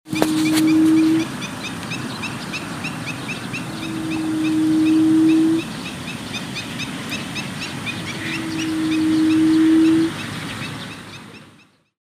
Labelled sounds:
Yellow-legged Buttonquail (Turnix tanki)
- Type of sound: song
- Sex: female
- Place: Beijing, Beijing Shi, China
- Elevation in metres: 40
- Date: 2017-07-22 09:30